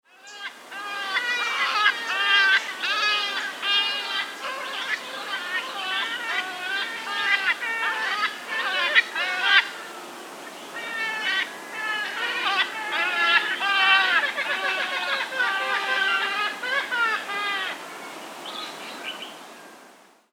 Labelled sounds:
Trumpeter Hornbill (Bycanistes bucinator)
- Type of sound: call
- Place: Umlalazi NR, Mtunzini, KwaZulu-Natal, South Africa
- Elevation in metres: 20
- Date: 2016-04-10 09:30
- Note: A party flapping noisily over the forest canopy while making their baby-like wailing calls